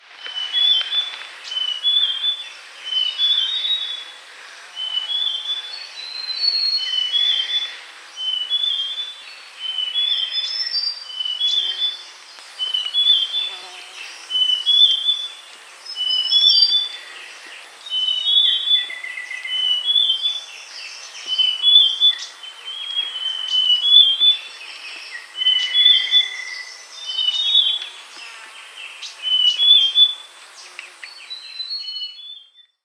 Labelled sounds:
Large Niltava (Niltava grandis)
- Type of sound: song
- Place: Upper Border Police Checkpoint, Doi Lang, Thailand
- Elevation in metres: 2000
- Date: 2016-03-05 08:30